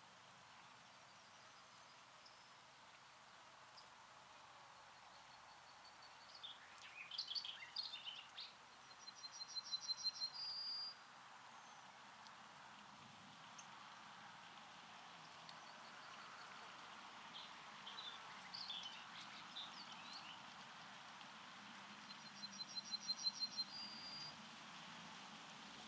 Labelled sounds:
Yellowhammer (Emberiza citrinella)
- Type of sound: song